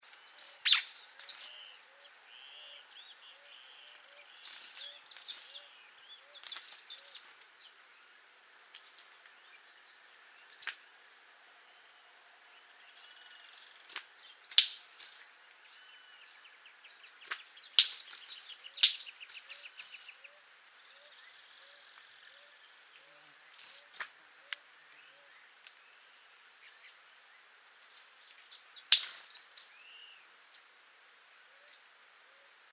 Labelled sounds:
White-bearded Manakin (Manacus manacus)
- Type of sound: lekking
- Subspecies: gutturosus
- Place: Reserva Ecológica de Guapiaçu, RJ, Brazil
- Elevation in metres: 30
- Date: 2005-04-07 16:15
- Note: Call, wing snaps, wing whirs from 2 males at lek